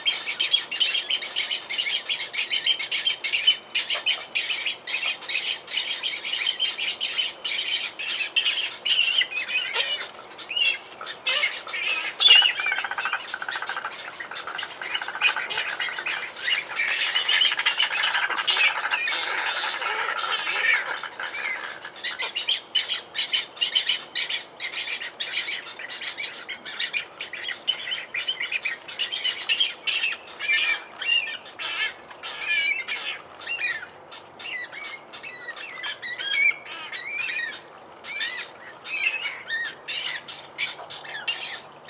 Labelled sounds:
Western Cattle Egret (Bubulcus ibis)
- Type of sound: begging call